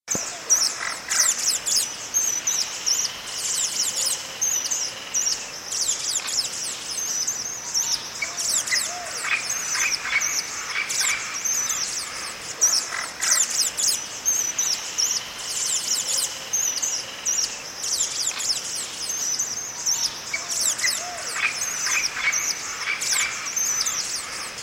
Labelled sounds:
Sooty-capped Hermit (Phaethornis augusti)
- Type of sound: song
- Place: Altamira Edo Barinas, Venezuela
- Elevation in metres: 750
- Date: 2009-03-12 09:00